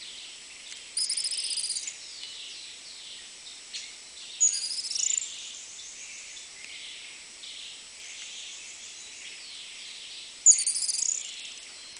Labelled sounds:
Striolated Tit-Spinetail (Leptasthenura striolata)
- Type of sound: song
- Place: Cambará do Sul, Rio Grande do Sul, Brazil
- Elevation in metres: 950
- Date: 2011-11-29 07:14